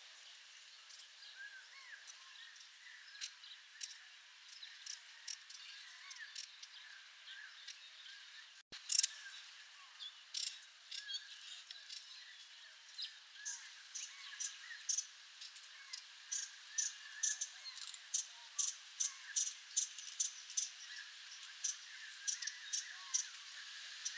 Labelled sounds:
Broad-billed Hummingbird (Cynanthus latirostris)
- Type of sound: call